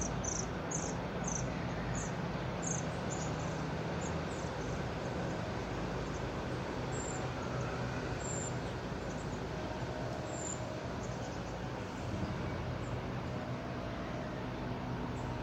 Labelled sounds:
Eurasian Treecreeper (Certhia familiaris)
- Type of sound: call